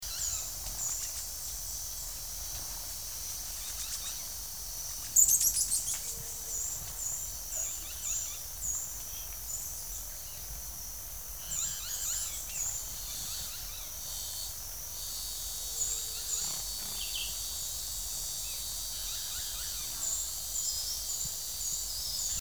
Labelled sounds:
Rufous-breasted Hermit (Glaucis hirsutus)
- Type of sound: song
- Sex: male
- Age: adult
- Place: Silva Jardim, Rio de Janeiro, Brazil
- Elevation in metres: 20
- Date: 2022-12-29 07:30